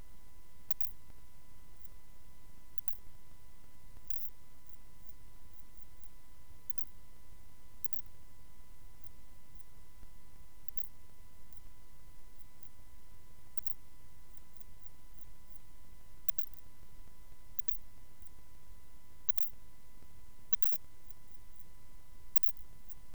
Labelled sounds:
Cyprian Plump Bush-cricket (Isophya mavromoustakisi)
- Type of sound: calling song